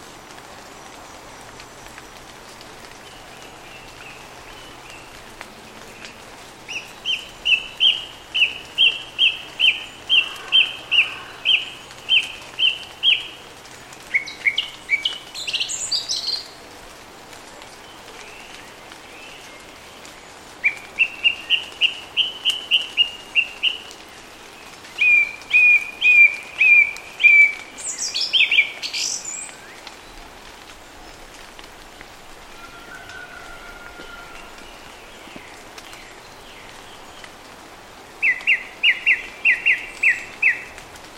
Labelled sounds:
Song Thrush (Turdus philomelos)
- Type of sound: song